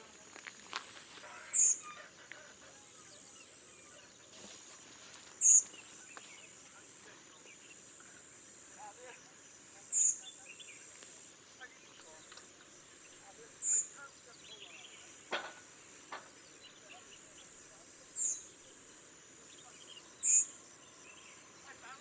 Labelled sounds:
Eyebrowed Thrush (Turdus obscurus)
- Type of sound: call, flight call
- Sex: male
- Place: Tai Mo Shan, New Territories, Hong Kong, China
- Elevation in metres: 700
- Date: 2004-04-20 09:00
- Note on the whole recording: Mostly perched, in flight at end. Cuts of longer recording (spacing is not natural). Normalised, 6dB HP 4kHz